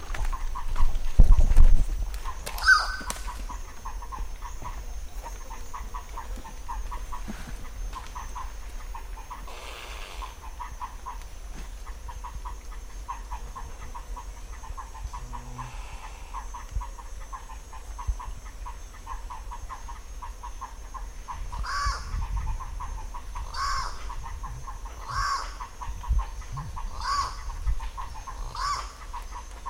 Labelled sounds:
Greater Ani (Crotophaga major)
- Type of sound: call, song
- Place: Playa Güio - San José del Guaviare, Colombia
- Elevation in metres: 180
- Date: 2013-07-02 09:30